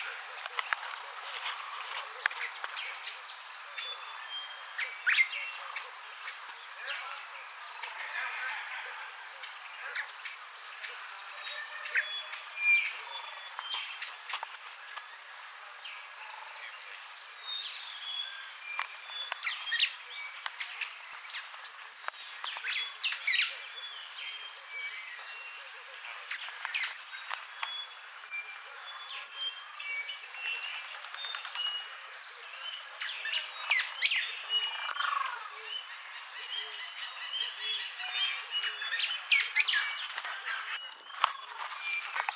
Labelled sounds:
Brown-throated Wattle-eye (Platysteira cyanea)
- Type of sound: call, song
- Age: adult
- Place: East Shewa, Oromia, Ethiopia
- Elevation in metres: 1600
- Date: 2019-11-07 10:15
- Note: Calls from a single individual perched about 3 meters above ground in dense shrubbery